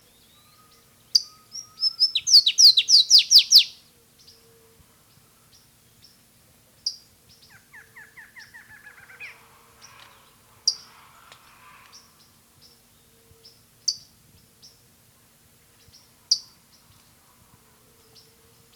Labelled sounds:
Flavescent Warbler (Myiothlypis flaveola)
- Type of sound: call, song
- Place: Pantanal, Pixaim area, Mato Grosso, Brazil
- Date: 2005-07-30 06:45
- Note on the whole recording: ID certainty 100%. (Archiv. tape 378 side A track 9 seq. B)